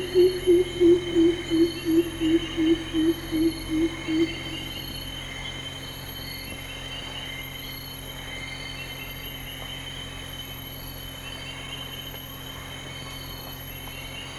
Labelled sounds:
Greater Coucal (Centropus sinensis)
- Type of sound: song